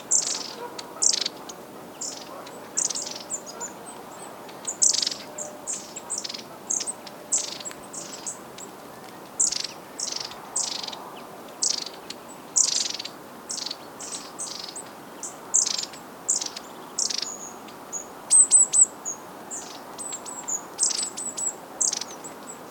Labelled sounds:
Long-tailed Tit (Aegithalos caudatus)
- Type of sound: call
- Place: Essen, Antwerpen, Vlaanderen, Belgium
- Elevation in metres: 20
- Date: 2018-04-22 00:00